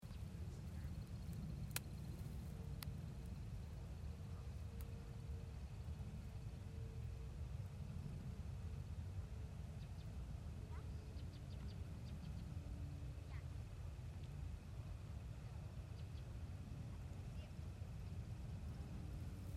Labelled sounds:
American Woodcock (Scolopax minor)
- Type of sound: call, flight call
- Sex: male
- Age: adult
- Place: Austin, Travis County, Texas, United States
- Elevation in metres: 160
- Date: 2020-02-08 18:30